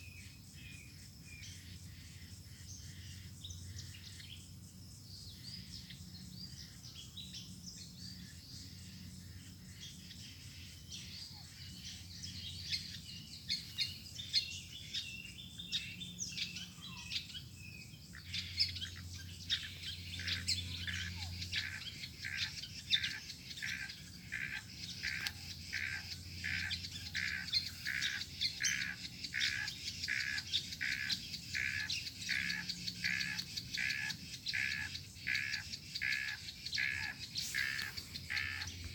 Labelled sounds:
Bar-breasted Honeyeater (Ramsayornis fasciatus)
- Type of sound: call